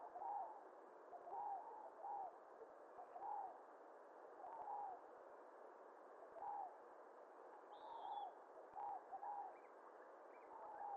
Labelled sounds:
Inca Dove (Columbina inca)
- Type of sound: song